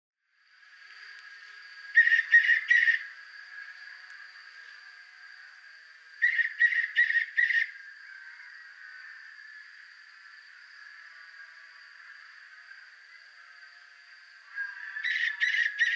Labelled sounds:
Northern Fiscal (Lanius humeralis)
- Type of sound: song
- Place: Welkite, Ethiopia
- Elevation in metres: 1700
- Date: 2015-12-20 05:30
- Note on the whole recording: Pre-dawn song in complete darkness, at the edge of the village